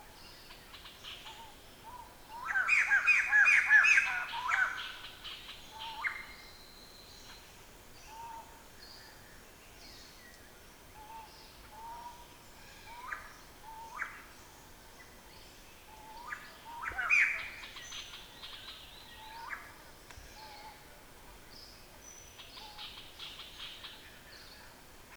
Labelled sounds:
White-crested Laughingthrush (Garrulax leucolophus)
- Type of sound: song